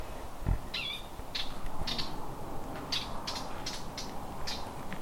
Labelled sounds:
Moustached Wren (Pheugopedius genibarbis)
- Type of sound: call
- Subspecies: intercedens
- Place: Jamacá de Cima, Chapada dos Guimarães, Mato Grosso, Brazil
- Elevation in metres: 800
- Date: 2017-07-19 09:30